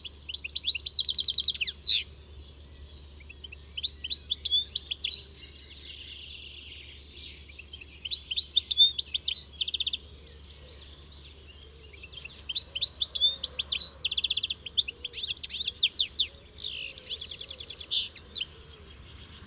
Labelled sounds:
European Goldfinch (Carduelis carduelis)
- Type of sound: song